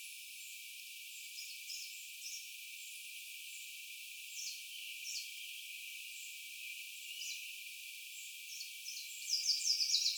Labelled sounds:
Greenish Warbler (Phylloscopus trochiloides)
- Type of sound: song